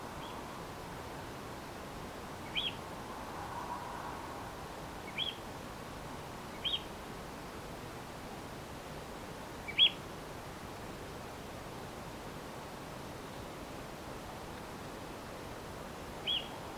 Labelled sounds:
Eurasian Oystercatcher (Haematopus ostralegus)
- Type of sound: nocturnal flight call
- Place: Wimborne Dorset, United Kingdom
- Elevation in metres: 20
- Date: 2021-05-02 00:30
- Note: I was going back through some of my recordings and came across this one from May 2nd 2021, Anyone able to advise what species is making the call or point me in the right direction to look it up? I was thinking some think like Ringed Plover or Common Sandpiper. Edit Confirmed as Eurasian Oystercatcher